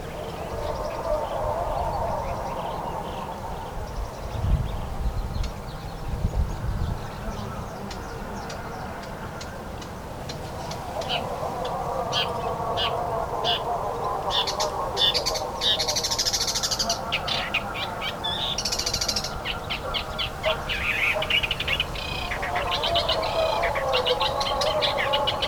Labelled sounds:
Thick-billed Warbler (Arundinax aedon)
- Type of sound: song